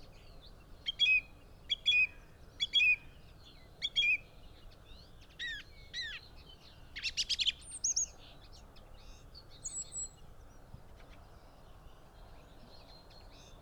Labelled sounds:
Song Thrush (Turdus philomelos)
- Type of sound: song